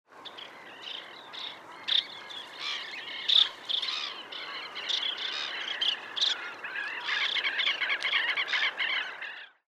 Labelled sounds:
Baird's Sandpiper (Calidris bairdii)
- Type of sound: call
- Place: Quetalmahue, Chiloé, X Región, Chile
- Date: 2018-12-05 09:00